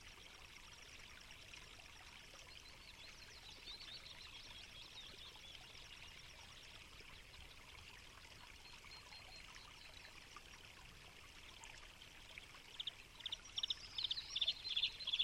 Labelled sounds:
Bluethroat (Luscinia svecica)
- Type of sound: song